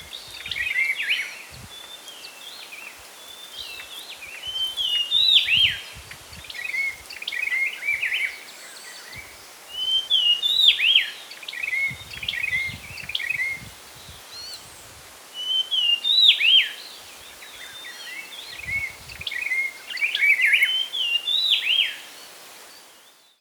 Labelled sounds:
White-bellied Wren (Uropsila leucogastra)